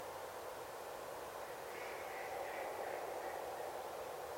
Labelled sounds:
Mallard (Anas platyrhynchos)
- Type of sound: flight call, nocturnal flight call
- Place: Zwijndrecht, Prinsessenpark (default), Zuid-Holland, Netherlands
- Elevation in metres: 0
- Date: 2019-09-13 04:30